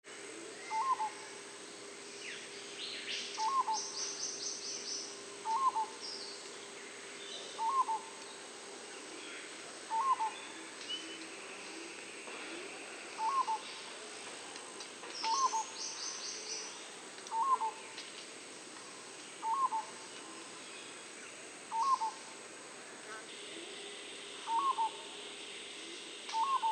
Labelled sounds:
Peaceful Dove (Geopelia placida)
- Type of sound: song
- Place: Lake Eacham, Atherton Tableland Qld, Australia
- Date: 2011-12-25 10:56